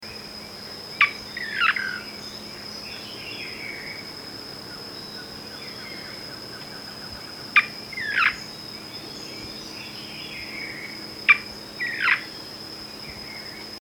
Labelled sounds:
Southern White-fringed Antwren (Formicivora grisea)
- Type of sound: call
- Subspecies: grisea
- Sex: male
- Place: Parauapebas, Pará, Brazil
- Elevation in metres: 700
- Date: 2019-04-25 07:00